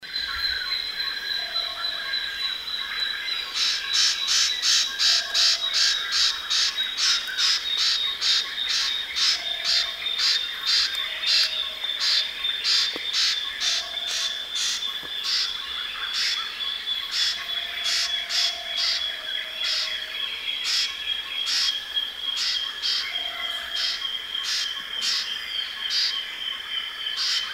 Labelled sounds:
Chestnut-breasted Nigrita (Nigrita bicolor)
- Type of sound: call
- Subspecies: brunnescens
- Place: Mount Kupe, Max's Trail, Nyasoso, Cameroon
- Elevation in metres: 1300
- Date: 2012-03-31
- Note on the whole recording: Calling from a lone cecropia where it's nest was located